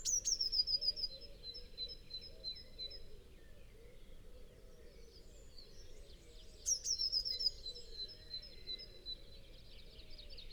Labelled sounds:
Eurasian Blue Tit (Cyanistes caeruleus)
- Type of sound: song